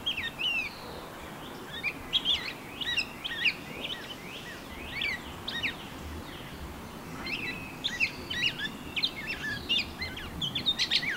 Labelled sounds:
Rose-breasted Grosbeak (Pheucticus ludovicianus)